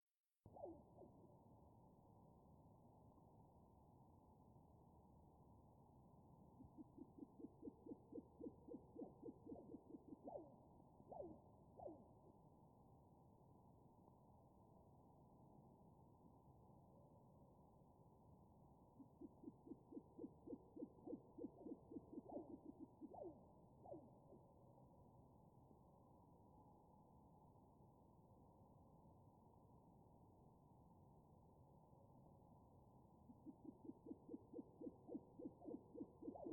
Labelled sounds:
Mottled Owl (Strix virgata)
- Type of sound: nocturnal flight call, song, subsong
- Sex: female, male
- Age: adult
- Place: Morelia, Michoacán, Mexico
- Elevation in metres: 2200
- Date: 2020-03-14 01:20